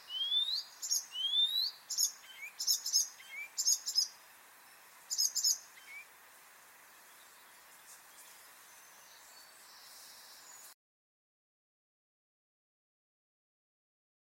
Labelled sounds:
Icterine Warbler (Hippolais icterina)
- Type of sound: song